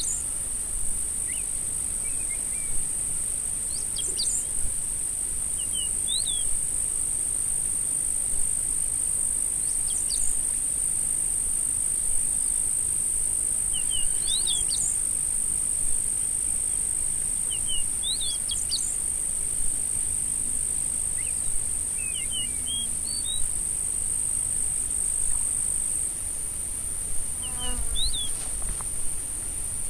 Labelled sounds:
Ibera Seedeater (Sporophila digiacomoi)
- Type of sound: song